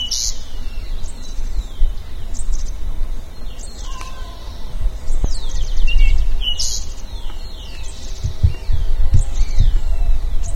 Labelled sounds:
Black-and-white Seedeater (Sporophila luctuosa)
- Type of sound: song